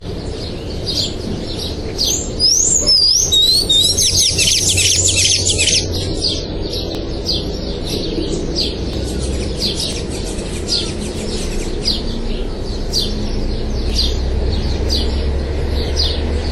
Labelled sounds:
Sayaca Tanager (Thraupis sayaca)
- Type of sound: song
- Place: Salto, Salto, Uruguay
- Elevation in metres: 40
- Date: 2010-11-18 06:00